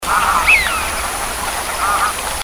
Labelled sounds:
Eurasian Wigeon (Mareca penelope)
- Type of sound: call
- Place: Kaziranga National Park, Sohola Beel, Assam, India
- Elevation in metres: 70
- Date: 2012-11-25 10:00
- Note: First thought to be Gadwall as there were so many of these seen from the watchtower overlooking the bheel that I missed the Wigeon. Corrected by Nathan Pieplow